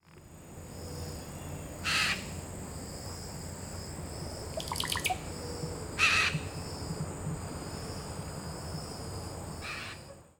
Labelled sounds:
Chestnut-fronted Macaw (Ara severus)
- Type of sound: flight call
- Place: Villa Tunari, Tiraque, Cochabamba, Bolivia
- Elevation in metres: 300
- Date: 2015-09-08 19:00